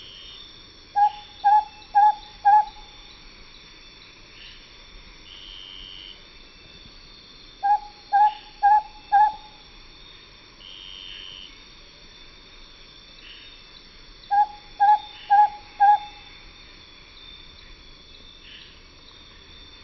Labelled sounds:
Rainforest Scops Owl (Otus rutilus)
- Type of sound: song
- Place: Diana, Antsiranana Province, Madagascar
- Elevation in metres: 1100
- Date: 2017-11-09 21:00